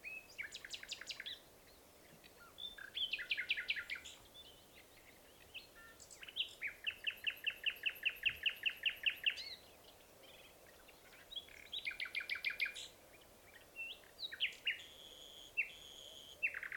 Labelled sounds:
Common Nightingale (Luscinia megarhynchos)
- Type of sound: song